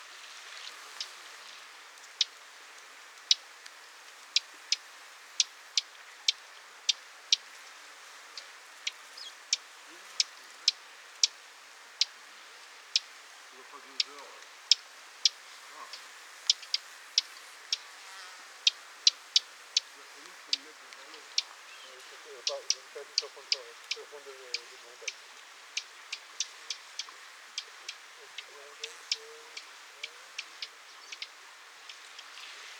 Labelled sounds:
Dusky Warbler (Phylloscopus fuscatus)
- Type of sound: call
- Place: Mankhan, Khovd, Mongolia
- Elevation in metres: 3100
- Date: 2022-08-26 09:00